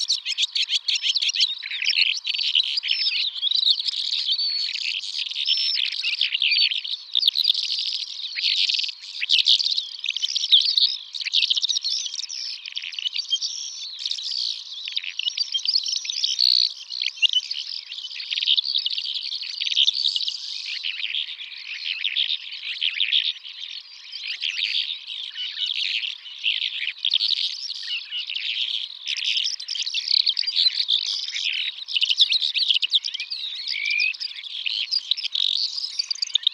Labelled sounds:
Calandra Lark (Melanocorypha calandra)